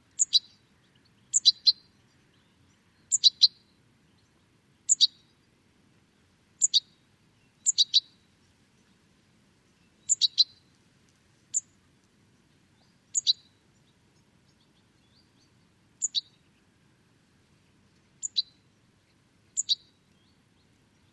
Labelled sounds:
European Goldfinch (Carduelis carduelis)
- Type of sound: call